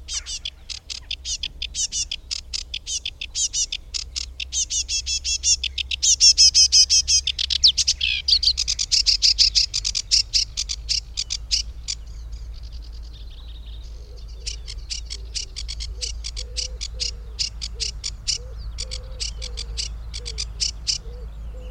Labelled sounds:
Sedge Warbler (Acrocephalus schoenobaenus)
- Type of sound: song